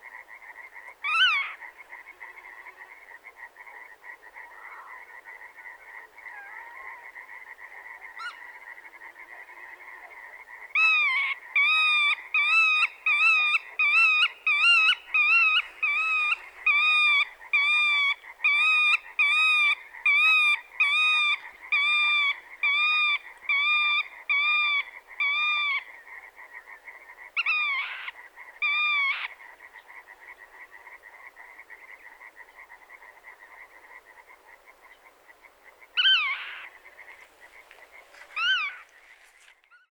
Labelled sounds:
Black-tailed Godwit (Limosa limosa)
- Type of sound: call